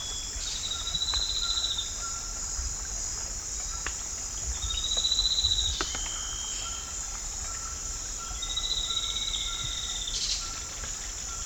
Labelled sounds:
Spot-winged Antbird (Myrmelastes leucostigma)
- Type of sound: song